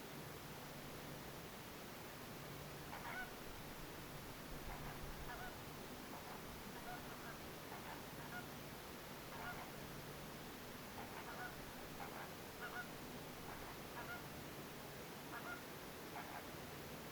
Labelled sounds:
Greater Flamingo (Phoenicopterus roseus)
- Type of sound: nocturnal flight call
- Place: Valencia city, Comunidad Valenciana, Spain
- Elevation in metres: 10
- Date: 2020-05-05 01:59